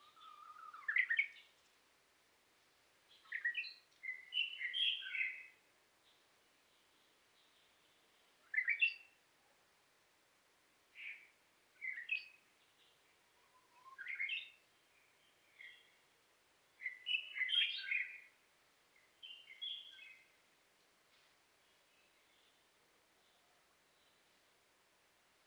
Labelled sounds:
Manchurian Bush Warbler (Horornis canturians)
- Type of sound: song